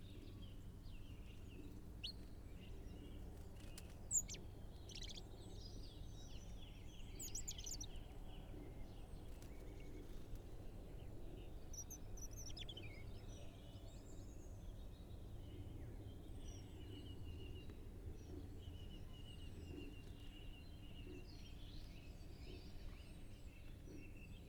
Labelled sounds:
European Robin (Erithacus rubecula)
- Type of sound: song